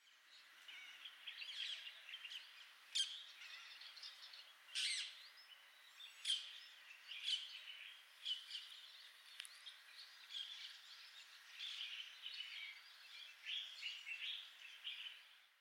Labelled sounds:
Rose-ringed Parakeet (Psittacula krameri)
- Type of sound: flight call
- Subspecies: krameri
- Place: Bamako rive droite, Mali
- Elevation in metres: 320
- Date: 2015-04-11 06:30